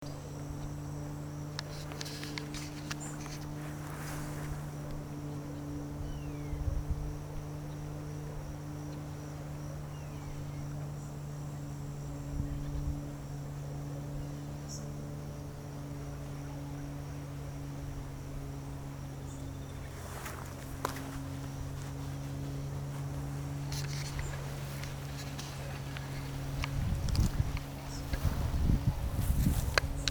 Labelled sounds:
Indigo Bunting (Passerina cyanea)
- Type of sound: call, buzz-call
- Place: Carretera hacia Aldea Villa Real, Francisco Morazán, Honduras
- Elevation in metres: 1100
- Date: 2017-01-14 09:00